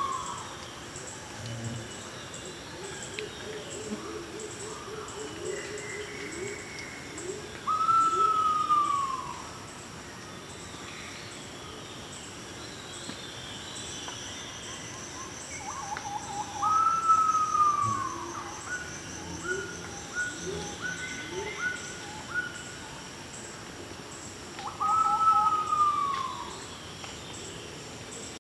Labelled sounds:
Pheasant Pigeon (Otidiphaps nobilis)
- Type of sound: song